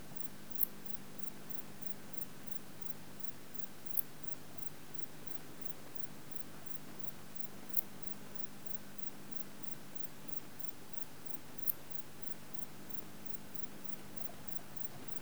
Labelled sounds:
Bog Bush-cricket (Metrioptera brachyptera)
- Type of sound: calling song
- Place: Niedersachsen, Lüneburger Heide bei Soltau, Germany
- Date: 1981-09-03